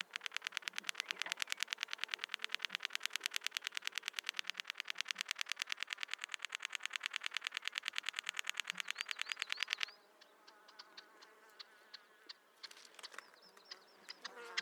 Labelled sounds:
Brown Bush Warbler (Locustella luteoventris)
- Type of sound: song
- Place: Wuyi Shan, Jiangxi, China
- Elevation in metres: 2100
- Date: 2002-06-09 08:00
- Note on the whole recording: Grassland with scattered small shrubs and rocks. 12dB HP 500Hz. Same bird as XC756951